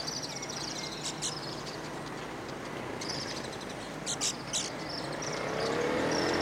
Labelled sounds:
Bronze Mannikin (Spermestes cucullata)
- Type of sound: call
- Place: Santo António, Pagué, Príncipe, Sao Tome
- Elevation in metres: 10
- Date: 2016-07-13 06:00